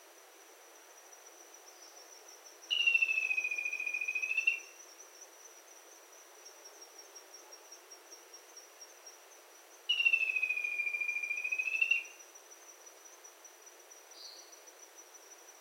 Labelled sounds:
Rufous-capped Antthrush (Formicarius colma)
- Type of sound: song